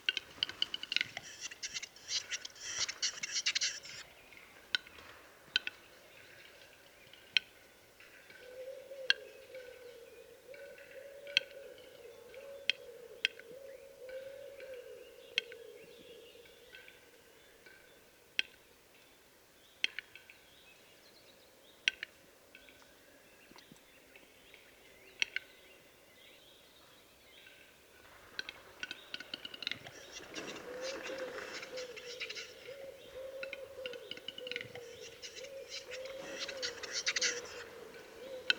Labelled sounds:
Western Capercaillie (Tetrao urogallus)
- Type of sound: song